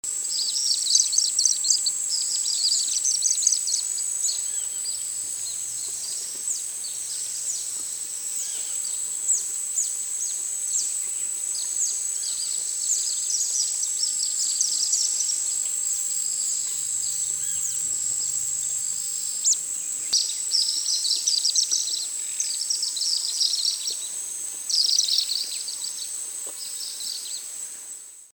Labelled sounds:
Grey-rumped Swift (Chaetura cinereiventris)
- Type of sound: call, song
- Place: Pousada Thaimaçu. Rio São Benedito, Brazil
- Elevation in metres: 180
- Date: 2003-04-10 16:18
- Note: Natural calls of a large number of swifts fairly low above a tributary of the R. São Benedito